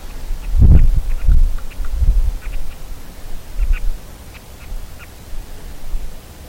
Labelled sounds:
Burchell's Courser (Cursorius rufus)
- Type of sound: alarm call
- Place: Middelburg, Eastern Cape, South Africa
- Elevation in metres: 1200
- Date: 2014-08-20 08:00